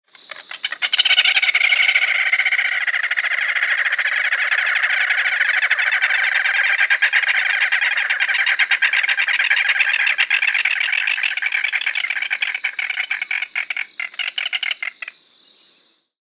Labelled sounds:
Chaplin's Barbet (Lybius chaplini)
- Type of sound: song
- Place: farms west of Chisamba, Central province, Zambia
- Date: 2017-12-04 06:45
- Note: Chorus of four birds